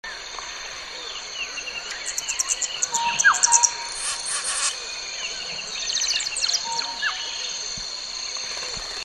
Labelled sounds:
Fan-tailed Widowbird (Euplectes axillaris)
- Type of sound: song
- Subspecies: phoeniceus
- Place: wetland NE of Lk Mburo NP, Uganda
- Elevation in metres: 1335
- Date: 2015-09-12 07:25